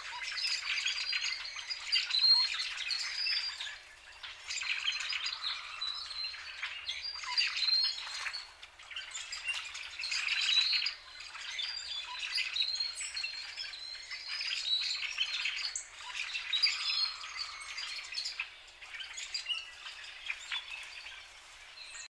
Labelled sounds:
Rusty Blackbird (Euphagus carolinus)
- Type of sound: song